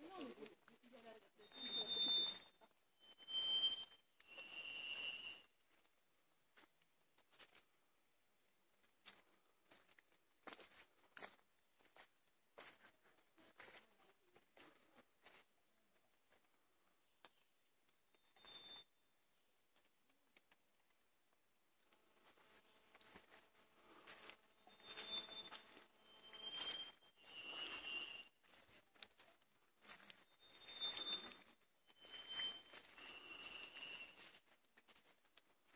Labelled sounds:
Rufous-throated Solitaire (Myadestes genibarbis)
- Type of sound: song